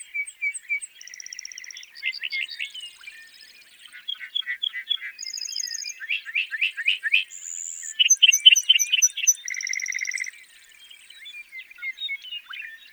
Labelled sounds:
Lark Bunting (Calamospiza melanocorys)